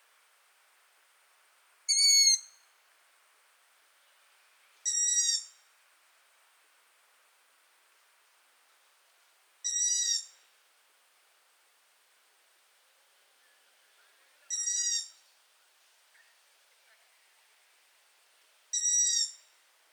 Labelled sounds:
Long-eared Owl (Asio otus)
- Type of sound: begging call